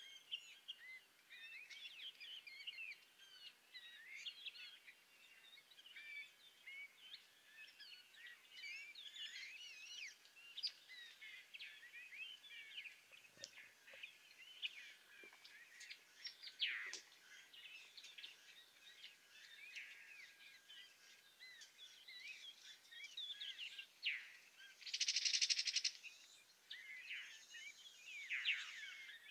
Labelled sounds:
Grey-headed Parrotbill (Psittiparus gularis)
- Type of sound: alarm call, call
- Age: adult
- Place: 天目山, Hang Zhou Shi, Zhe Jiang Sheng, China
- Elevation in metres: 900
- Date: 2019-08-15 09:13
- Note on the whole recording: 被林间飞过的一只鸟所惊到